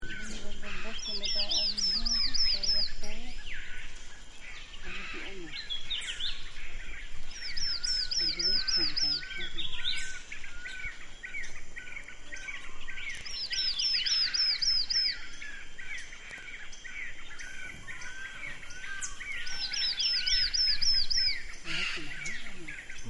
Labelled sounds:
Tooth-billed Wren (Odontorchilus cinereus)
- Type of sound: song
- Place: Cristalino Jungle Lodge, MT, Brazil
- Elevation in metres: 260
- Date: 2011-10-09 07:02
- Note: The slower "trill" song. Recorded from the 50m tower